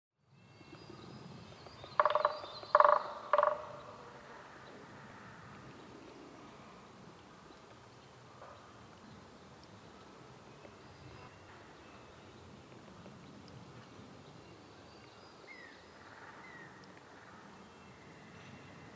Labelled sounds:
Williamson's Sapsucker (Sphyrapicus thyroideus)
- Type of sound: drumming
- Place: Ellis Rd, Amador County, California, United States
- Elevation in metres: 1900
- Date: 2022-05-19 08:53